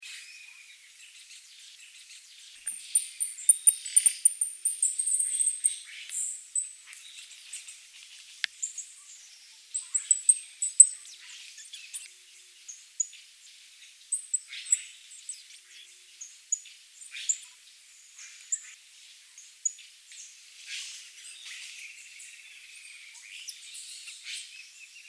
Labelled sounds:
Turquoise Tanager (Tangara mexicana)
- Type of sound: call
- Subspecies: brasiliensis
- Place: Fazenda Rio Vermelho, Rio Bonito, RJ, Brazil
- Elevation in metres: 80
- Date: 2020-08-02 08:35